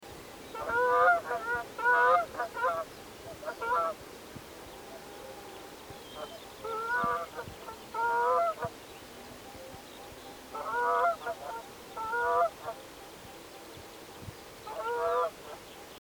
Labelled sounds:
Canada Goose (Branta canadensis)
- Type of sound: flight call
- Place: Dwingelderveld, Drenthe, Netherlands
- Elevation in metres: 5
- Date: 2009-04-27